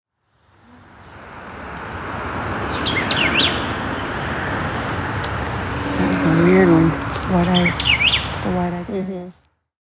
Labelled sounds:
White-eyed Vireo (Vireo griseus)
- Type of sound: song
- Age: adult
- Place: Jasper, Jasper County, Texas, United States
- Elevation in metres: 30
- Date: 2023-05-06 12:38